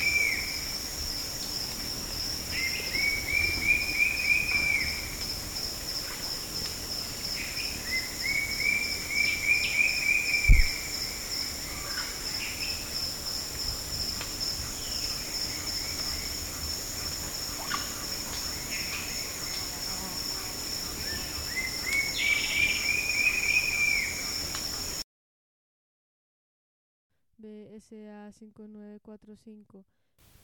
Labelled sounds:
Citron-bellied Attila (Attila citriniventris)